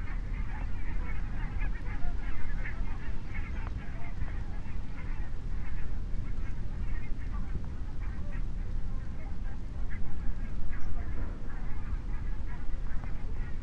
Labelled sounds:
Barnacle Goose (Branta leucopsis)